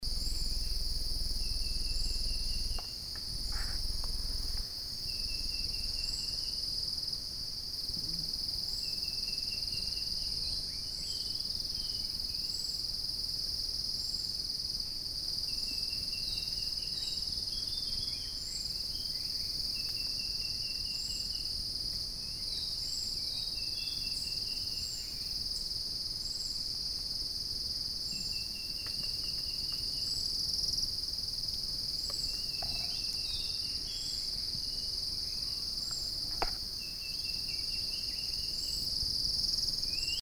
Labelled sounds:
Moluccan Drongo-Cuckoo (Surniculus musschenbroeki)
- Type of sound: song
- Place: Kokolomboi site 1 above village, Indonesia
- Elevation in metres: 710
- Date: 2011-06-28 07:30
- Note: not seen. same bird as XC95704